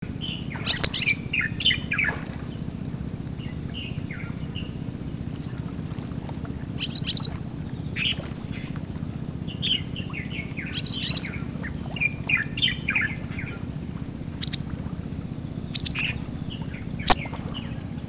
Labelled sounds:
White Wagtail (Motacilla alba)
- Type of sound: call
- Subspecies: leucopsis
- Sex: male
- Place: “ Near Cixi” Hangzhou Bay Wetlands Centre, China
- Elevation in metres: 3
- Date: 2011-10-08 08:00